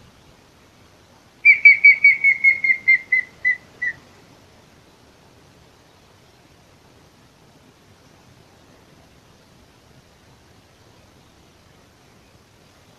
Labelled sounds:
Grey-headed Woodpecker (Picus canus)
- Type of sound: song